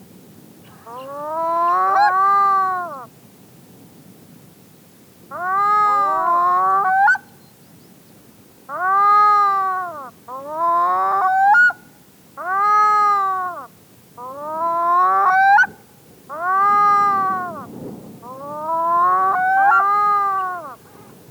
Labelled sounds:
Pacific Loon (Gavia pacifica)
- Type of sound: call
- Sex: female, male
- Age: adult
- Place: Toolik Field Station, North Slope, Alaska, United States
- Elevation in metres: 750
- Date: 2023-08-01 13:30
- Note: Pair vocalizing in response to some playback